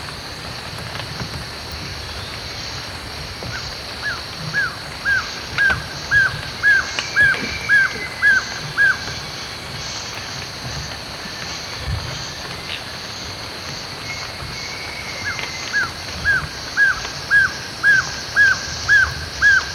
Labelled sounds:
Amazonian Trogon (Trogon ramonianus)
- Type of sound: song